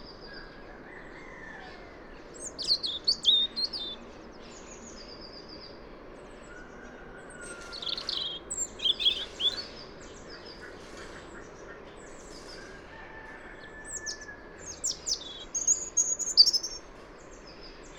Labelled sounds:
European Robin (Erithacus rubecula)
- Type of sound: song